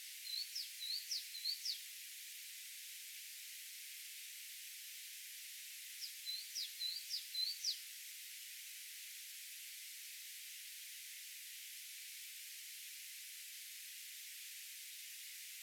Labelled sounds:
Coal Tit (Periparus ater)
- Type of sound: song